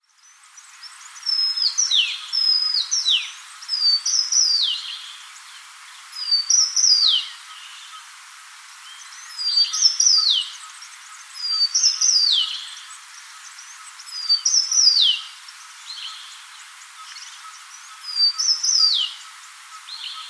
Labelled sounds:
Mountain Wagtail (Motacilla clara)
- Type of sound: call, song
- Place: Near Martindale, Eastern Cape, South Africa
- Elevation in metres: 240
- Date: 2016-08-27 08:56